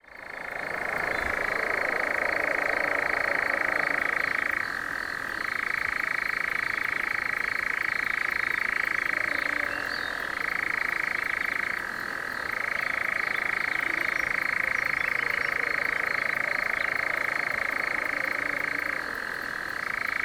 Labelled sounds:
European Nightjar (Caprimulgus europaeus)
- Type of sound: song
- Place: Rochefort-Samson, Drôme, Rhône-Alpes, France
- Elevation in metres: 380
- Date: 2015-06-18 22:00